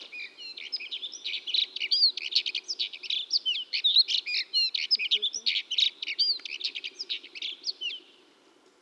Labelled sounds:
Alpine Accentor (Prunella collaris)
- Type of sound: song
- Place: Le Reposoir, Haute-Savoie, Auvergne-Rhône-Alpes, France
- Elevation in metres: 1900
- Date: 2020-06-11 07:00